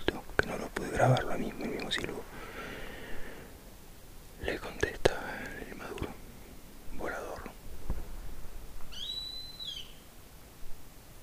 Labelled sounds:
White-throated Hawk (Buteo albigula)
- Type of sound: call